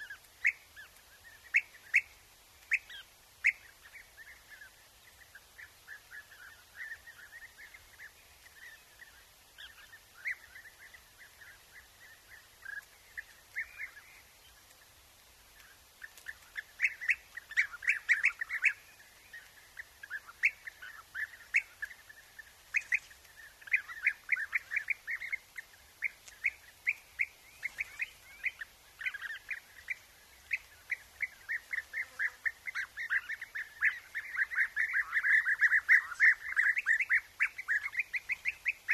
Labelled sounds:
European Bee-eater (Merops apiaster)